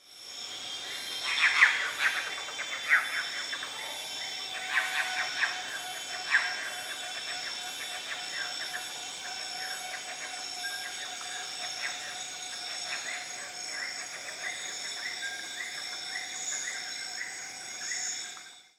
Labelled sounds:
Red-bearded Bee-eater (Nyctyornis amictus)
- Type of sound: call
- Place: Kubah National Park, waterfall trail, Sarawak, Malaysia
- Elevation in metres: 340
- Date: 2014-05-24 18:30
- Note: Chuckling calls